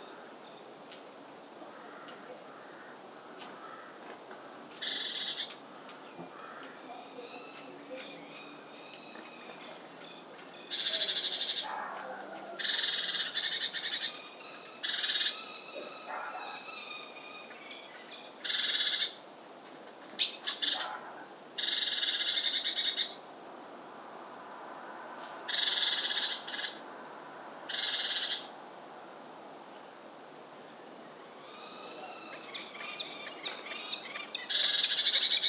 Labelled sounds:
Peregrine Falcon (Falco peregrinus)
- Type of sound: call